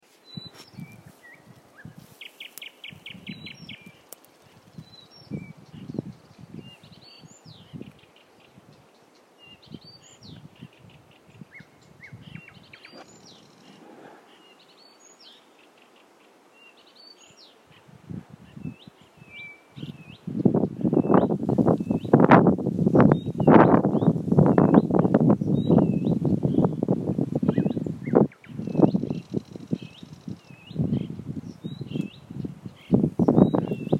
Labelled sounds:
Blyth's Reed Warbler (Acrocephalus dumetorum)
- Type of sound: song
- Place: Umeå Municipality, Västerbottens län, Sweden
- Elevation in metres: 10
- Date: 2018-06-04 23:40